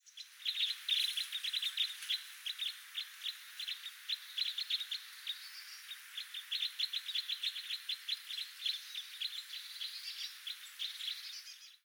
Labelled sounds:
Red Crossbill (Loxia curvirostra)
- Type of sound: flight call
- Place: Gortersmient, Staatsbossen, Texel, Noord-Holland, Netherlands
- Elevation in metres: 10
- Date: 2017-10-09 10:30
- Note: c 15 birds, mainly c-types and at 3.90, 5.35 en 5.95 sec an x-type